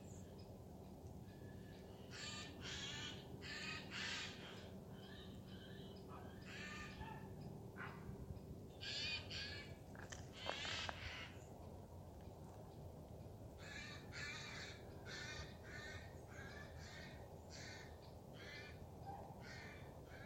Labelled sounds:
Eurasian Jay (Garrulus glandarius)